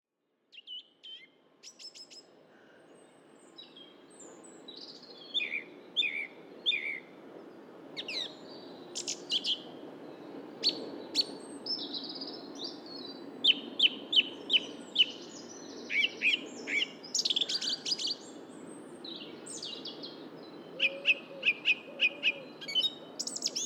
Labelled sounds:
Song Thrush (Turdus philomelos)
- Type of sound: song
- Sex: male
- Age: adult
- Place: Arrondissement d'Argelès-Gazost (near Lourdes), Hautes-Pyrénées, Occitanie, Cité Saint-Pierre SW, France
- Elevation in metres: 480
- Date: 2024-02-21 10:09
- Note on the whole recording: With the background of Lourdes. From the motocross pathway